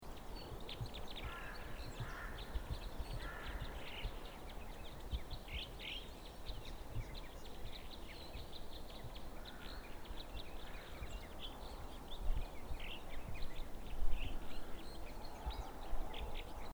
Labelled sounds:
Red Crossbill (Loxia curvirostra)
- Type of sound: call, flight call, song
- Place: Great Britain, Northamptonshire, England, United Kingdom
- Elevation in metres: 80
- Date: 2021-01-31 08:30
- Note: Mixed calls and some song from flock of c40 birds in larches